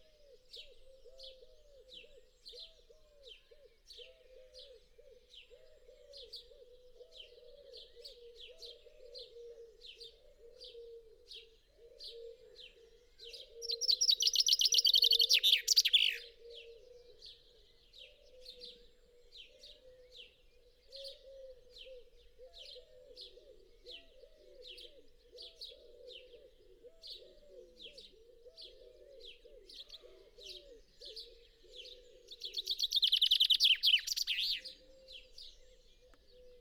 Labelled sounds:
Common Chaffinch (Fringilla coelebs)
- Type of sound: song